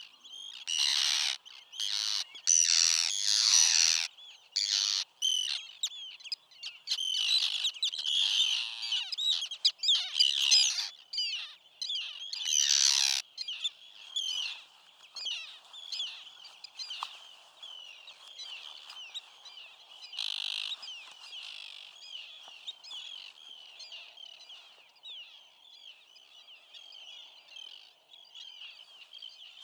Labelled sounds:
Arctic Tern (Sterna paradisaea)